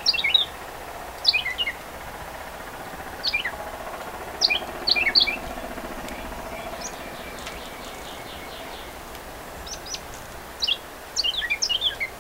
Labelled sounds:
Carolina Wren (Thryothorus ludovicianus)